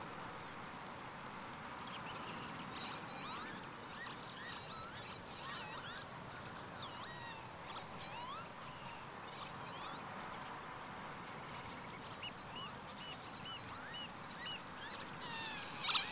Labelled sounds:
Northern Lapwing (Vanellus vanellus)
- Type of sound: nocturnal flight call